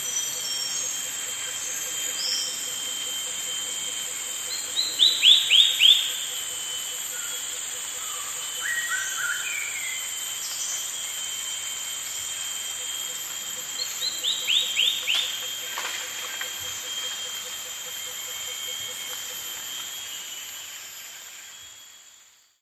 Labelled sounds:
Lesser Cuckooshrike (Lalage fimbriata)
- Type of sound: song